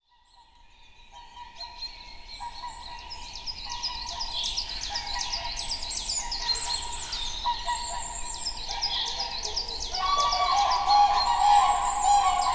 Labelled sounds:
Whooper Swan (Cygnus cygnus)
- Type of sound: call, duet, song
- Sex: female, male
- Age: adult
- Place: SPA Puszcza nad Gwdą, Gmina Jastrowie (near Nadarzyce), Złotów County, Greater Poland Voivodeship, Poland
- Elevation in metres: 110
- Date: 2022-04-11 05:54
- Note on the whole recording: Incoming pair, landing on water and 'singing' in duet in breeding territory - small reservoir among peat-bog